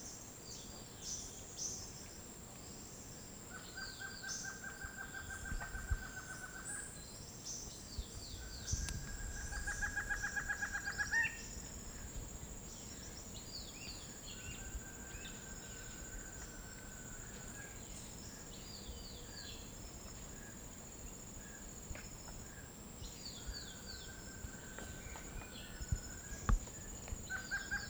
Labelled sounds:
Black-crowned Antshrike (Thamnophilus atrinucha)
- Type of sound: song